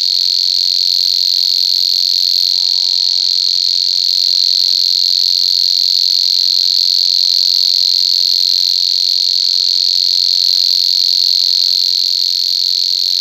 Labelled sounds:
Savi's Warbler (Locustella luscinioides)
- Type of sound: song